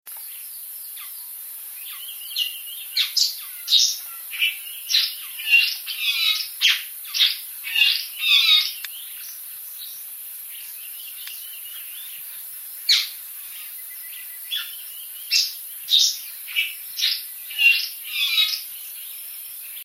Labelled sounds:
Lesser Striped Swallow (Cecropis abyssinica)
- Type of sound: song
- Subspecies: unitatis
- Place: Mkuze Game Reserve, South Africa
- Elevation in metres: 200
- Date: 2010-01-03 12:03